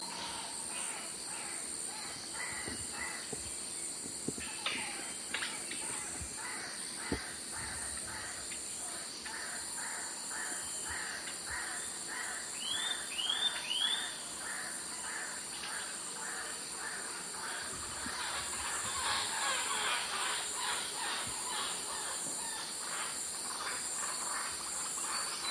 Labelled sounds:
White-breasted Waterhen (Amaurornis phoenicurus)
- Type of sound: call
- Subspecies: leucomelana
- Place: Lake Welenas, Welalahu, Manufahi, East Timor
- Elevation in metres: 40
- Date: 2005-06-12 08:05